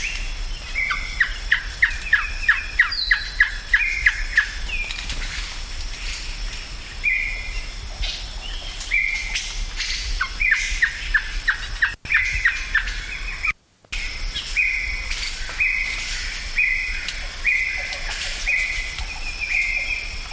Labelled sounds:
Grey-cheeked Tit-Babbler (Mixornis flavicollis)